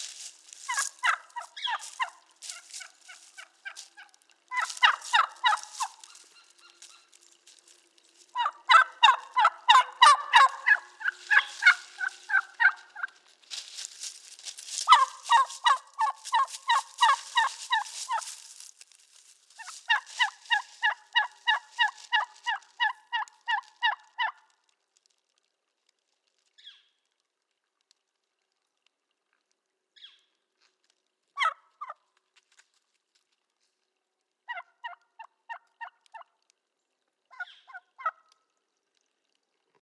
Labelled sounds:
Wild Turkey (Meleagris gallopavo)
- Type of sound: call